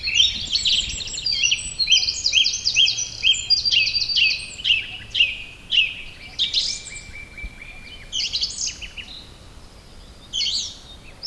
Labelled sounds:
Song Thrush (Turdus philomelos)
- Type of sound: song